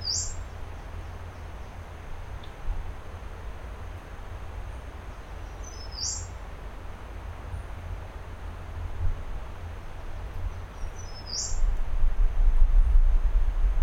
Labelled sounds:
Canebrake Wren (Cantorchilus zeledoni)
- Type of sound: masl approx song